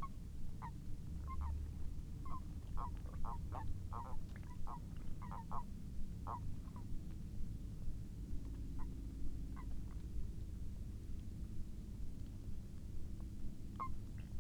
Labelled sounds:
Common Toad (Bufo bufo)
- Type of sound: advertisement call